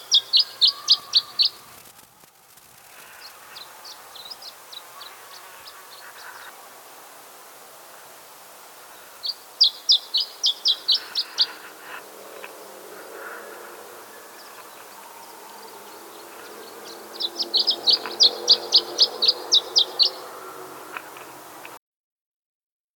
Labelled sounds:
Canary Islands Chiffchaff (Phylloscopus canariensis)